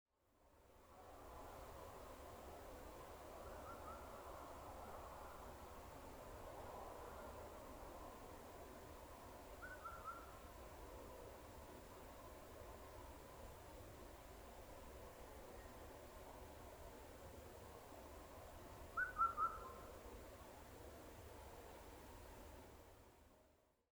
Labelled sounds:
Indian Cuckoo (Cuculus micropterus)
- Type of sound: song
- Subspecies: micropterus
- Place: Tianlin Community, Shanghai, China
- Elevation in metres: 0
- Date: 2022-05-18 03:00